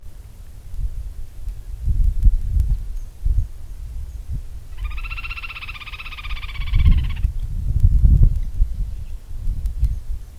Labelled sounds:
Suiriri Flycatcher (Suiriri suiriri)
- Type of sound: song
- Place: Bella Unión, Artigas, Uruguay
- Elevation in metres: 60
- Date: 2014-08-09 10:30